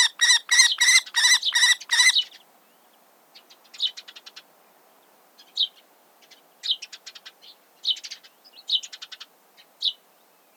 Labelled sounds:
Common Kestrel (Falco tinnunculus)